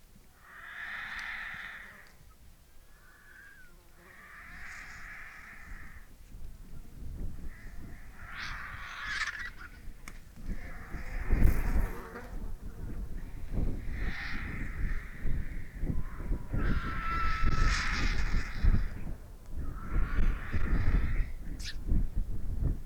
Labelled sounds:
Griffon Vulture (Gyps fulvus)
- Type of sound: call